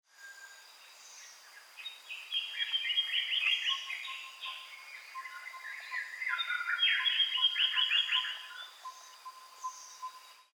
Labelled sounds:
African Paradise Flycatcher (Terpsiphone viridis)
- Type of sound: song
- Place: The Neck, Bwindi NP, Kinkiizi, Kanungu, Western Region, Uganda
- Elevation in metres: 1500
- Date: 2015-02-28 15:54